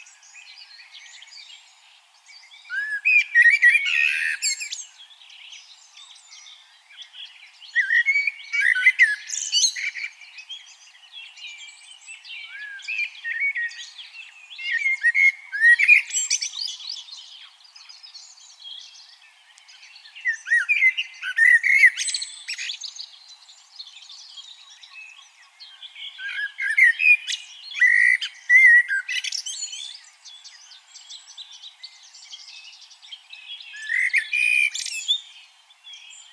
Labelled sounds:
Common Blackbird (Turdus merula)
- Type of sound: song